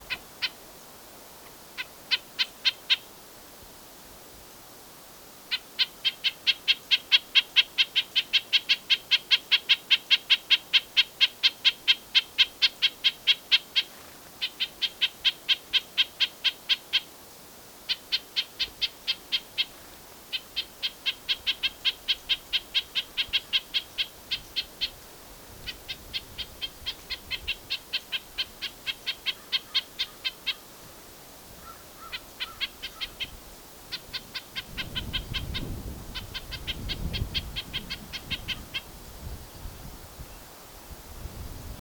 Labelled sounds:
Red-breasted Nuthatch (Sitta canadensis)
- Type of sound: Wing noise, call
- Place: Swift Dam Area, Pondera County, Montana, United States
- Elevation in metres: 1400
- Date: 2017-03-25 16:00